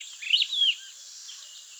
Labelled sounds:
Pileated Flycatcher (Xenotriccus mexicanus)
- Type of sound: song
- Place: San Pablo Etla, San Pablo Etla, Oaxaca, Mexico
- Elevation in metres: 1700
- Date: 2021-05-11 07:30